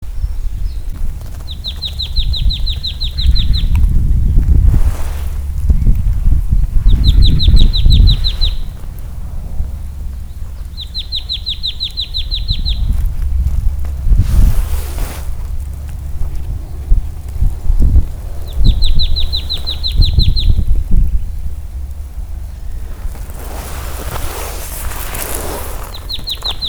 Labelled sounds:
Marsh Tit (Poecile palustris)
- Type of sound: song
- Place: Yasnoye, gorod Artem, Primorskiy kray, Russian Federation
- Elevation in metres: 20
- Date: 2015-04-20 09:00